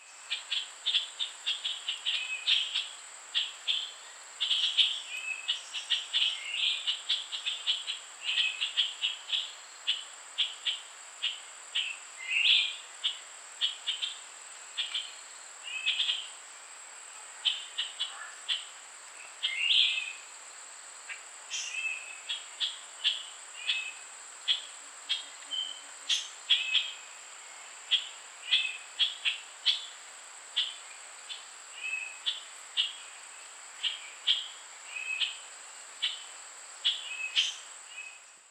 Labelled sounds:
Puff-throated Bulbul (Alophoixus pallidus)
- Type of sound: call
- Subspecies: henrici
- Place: Dragon Cave, Ban Bo, Bolikhamsai, Laos
- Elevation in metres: 500
- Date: 2021-07-13 15:00